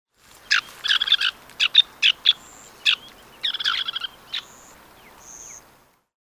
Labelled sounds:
Semipalmated Sandpiper (Calidris pusilla)
- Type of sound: call, flight call
- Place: Merritt Island NWR, Pumphouse Road, Brevard County, Florida, United States
- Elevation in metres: 0
- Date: 2018-05-10 08:40
- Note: short calls in flight